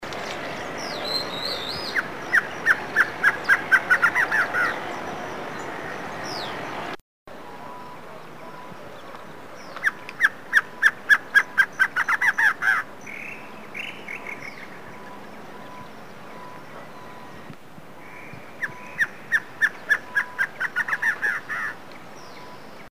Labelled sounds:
Silvery-cheeked Antshrike (Sakesphorus cristatus)
- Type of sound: song
- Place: Gravatá, state of Pernambuco, Brazil
- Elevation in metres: 200
- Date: 2004-06-19 07:00
- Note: intervals between sequences reduced. Caatinga